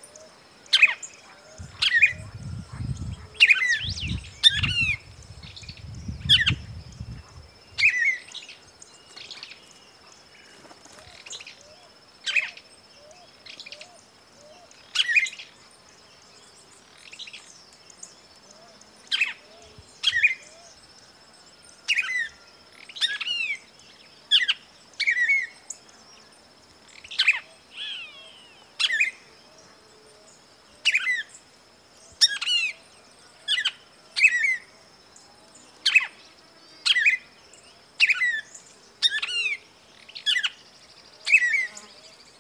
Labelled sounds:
Red-crested Cardinal (Paroaria coronata)
- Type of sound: song